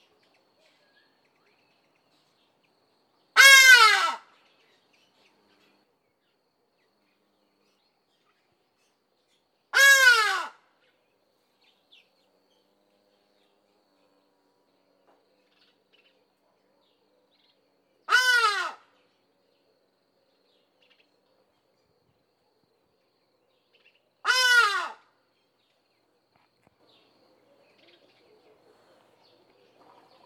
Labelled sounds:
Hadada Ibis (Bostrychia hagedash)
- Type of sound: dawn song
- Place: 12 Willeton Road (near Makhanda), Western District, Eastern Cape, South Africa
- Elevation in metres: 600
- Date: 2022-03-11 05:30